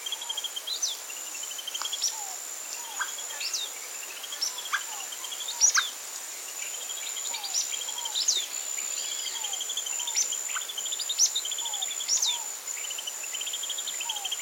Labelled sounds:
Southern Scrub Flycatcher (Sublegatus modestus)
- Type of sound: call, song
- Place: Inajá, State of Paraná, Brazil
- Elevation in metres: 280
- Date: 2022-04-19 12:30